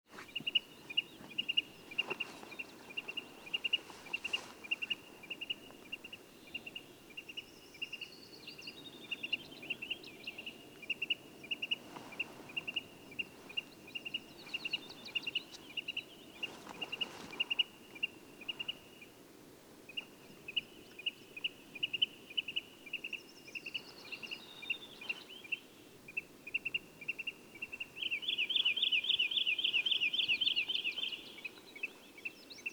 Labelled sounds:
Wood Sandpiper (Tringa glareola)
- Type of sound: song
- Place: Tavvavuoma, Lappland, Sweden
- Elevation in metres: 547
- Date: 2010-06-23 06:29
- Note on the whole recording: Divergent song